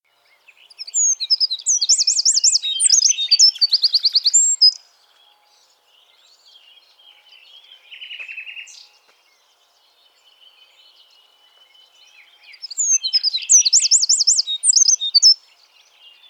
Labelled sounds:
Eurasian Wren (Troglodytes troglodytes)
- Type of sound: song
- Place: Mainz-Bingen (near Ingelheim am Rhein), Darmstadt, Rhineland-Palatinate, Germany
- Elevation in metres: 80
- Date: 2021-04-25 10:00